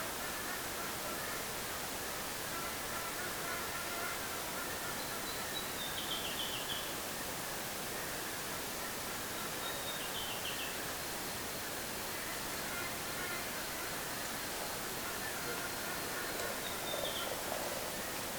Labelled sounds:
Silvery-cheeked Hornbill (Bycanistes brevis)
- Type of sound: call